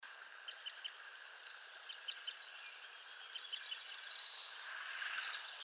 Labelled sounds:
Cassia Crossbill (Loxia sinesciuris)
- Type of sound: flight call
- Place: Lower Penstemon CG, South Hills, Idaho, United States
- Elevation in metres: 1900
- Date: 2018-06-14 05:58
- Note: single bird in flight